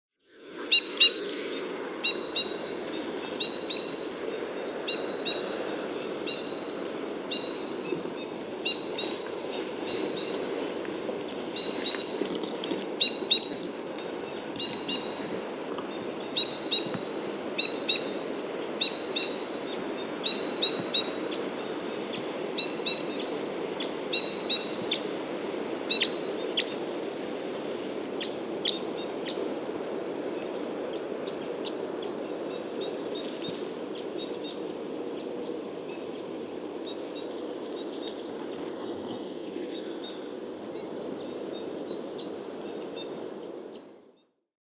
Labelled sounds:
Two-barred Crossbill (Loxia leucoptera)
- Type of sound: call
- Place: Rotlia Stange, County of Hedmark, Norway
- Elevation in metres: 150
- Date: 2019-10-01 13:00